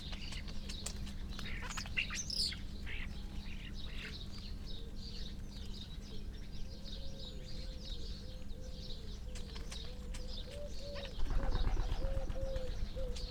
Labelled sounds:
Common Starling (Sturnus vulgaris)